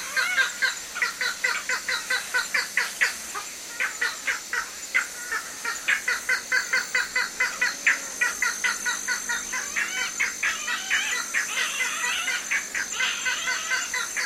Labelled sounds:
Isabelline Bush-hen (Amaurornis isabellina)
- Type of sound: call